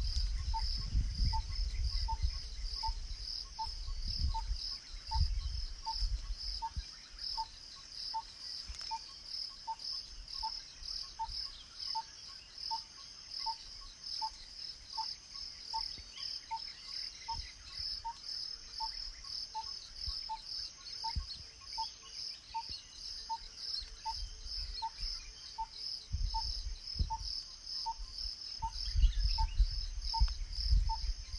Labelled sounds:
Red-rumped Tinkerbird (Pogoniulus atroflavus)
- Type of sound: song